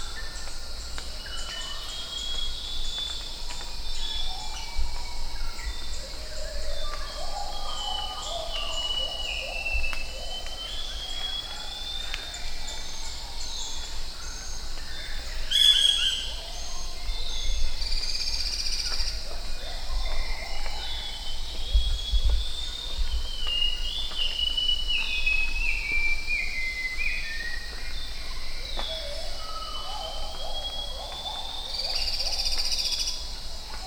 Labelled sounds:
Buff-rumped Woodpecker (Meiglyptes tristis)
- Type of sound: trills and call notes
- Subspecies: grammithorax
- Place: Ulu Mudah, Kedah (nr Earth Lodge), Malaysia
- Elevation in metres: 120
- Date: 2011-11-14 07:00